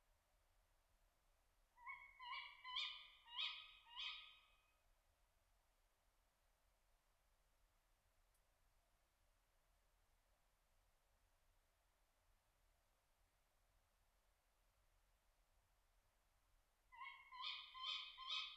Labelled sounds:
Tawny Owl (Strix aluco)
- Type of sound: call
- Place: Backhemmet, Askeryd, Aneby Municipality, Jönköpings län, Sweden
- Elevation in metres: 260
- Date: 2024-02-22 01:00